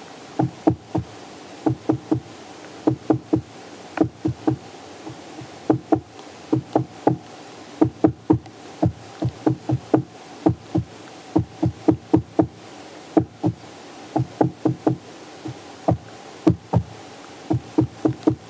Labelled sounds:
Black Woodpecker (Dryocopus martius)
- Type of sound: drumming